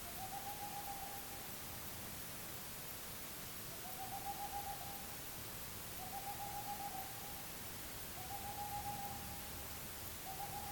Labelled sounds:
Boreal Owl (Aegolius funereus)
- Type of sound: song